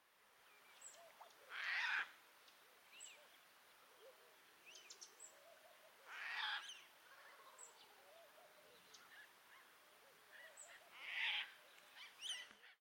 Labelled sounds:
Caspian Tern (Hydroprogne caspia)
- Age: juvenile
- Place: Simal, Fatick, Senegal
- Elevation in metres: 10
- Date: 2015-05-24 07:30
- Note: Adult and juvenile (in background, closer at end of recording) flying past